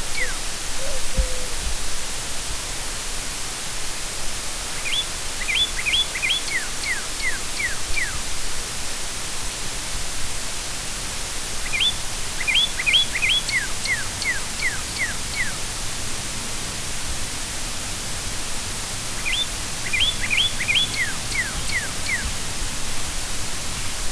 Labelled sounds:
Northern Cardinal (Cardinalis cardinalis)
- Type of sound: song